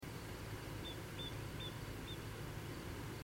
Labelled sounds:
Spotted Sandpiper (Actitis macularius)
- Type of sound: nocturnal flight call
- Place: United States Caroline New York Nocturnal Flight Call Recording Station, United States
- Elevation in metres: 400
- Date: 2012-05-20